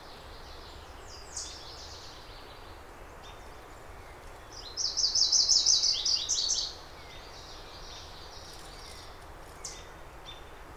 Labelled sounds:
MacGillivray's Warbler (Geothlypis tolmiei)
- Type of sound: song